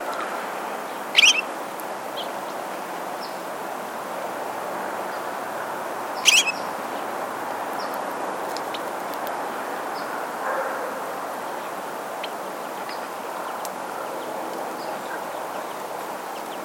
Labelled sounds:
Purple Finch (Haemorhous purpureus)
- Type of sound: call
- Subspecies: californicus
- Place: Bishop, Inyo County, California, United States
- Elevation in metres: 1300
- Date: 2015-11-28 09:35
- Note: High pass filter ran and amplified. Recording for documentation as they are rare in this area. Female/immature type calling as it feed in a fruiting tree. Same individual as XC294187